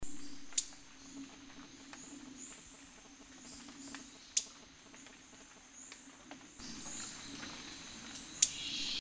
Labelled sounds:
Sulphur-rumped Myiobius (Myiobius sulphureipygius)
- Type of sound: call
- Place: Cerro Vistamares, Chagres NP, Panama
- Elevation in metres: 800
- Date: 2011-05-11